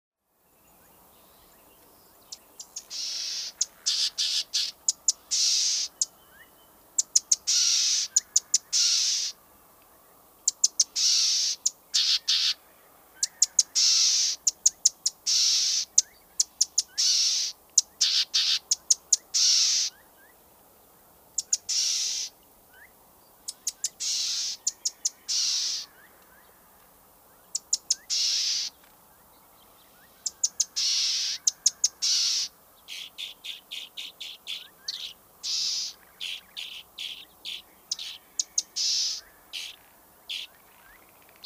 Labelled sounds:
Black-tailed Gnatcatcher (Polioptila melanura)
- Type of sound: song
- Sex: male
- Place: Borrego Sink, Borrego Springs, San Diego County, California, United States
- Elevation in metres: 140
- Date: 2017-02-03 07:18
- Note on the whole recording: a second bird joined the singing bird at the end of recording and they then moved on